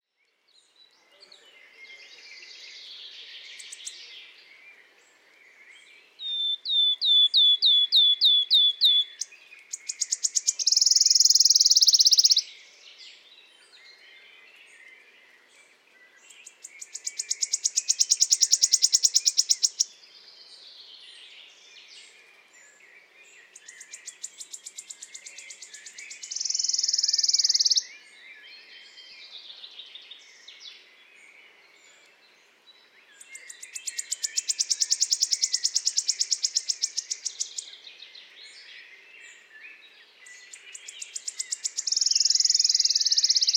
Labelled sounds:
Wood Warbler (Phylloscopus sibilatrix)
- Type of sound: song
- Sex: male
- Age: adult
- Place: Rosendals slott, brofästet, Sweden
- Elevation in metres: 20
- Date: 2021-06-06 08:30